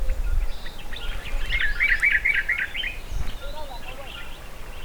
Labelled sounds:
Common Bulbul (Pycnonotus barbatus)
- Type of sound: call
- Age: adult
- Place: Coagri, Quinhámel, Biombo, Guinea-Bissau
- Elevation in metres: 10
- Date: 2019-03-10 09:00